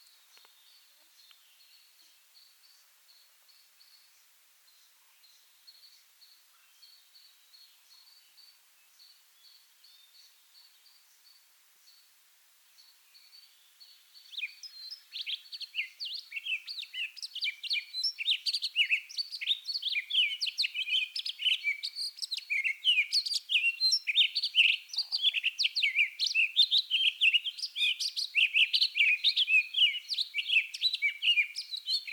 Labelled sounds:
Townsend's Solitaire (Myadestes townsendi)
- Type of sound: song